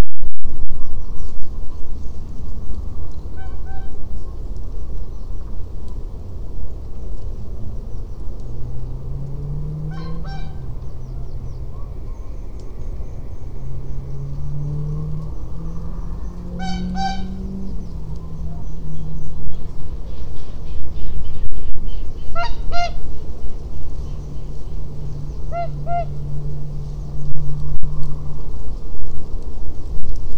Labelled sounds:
Whooper Swan (Cygnus cygnus)
- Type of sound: flight call
- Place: Tacumshin Lake (East End), County Wexford, Ireland
- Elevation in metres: 0
- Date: 2023-01-29 08:30
- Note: Several flight calls, wingbeats